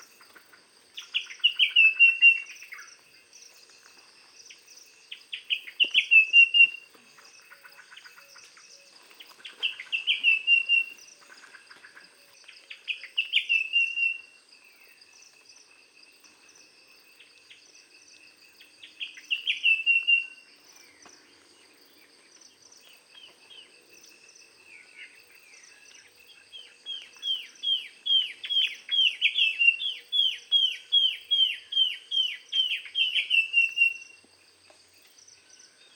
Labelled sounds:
Puvel's Illadopsis (Illadopsis puveli)
- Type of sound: song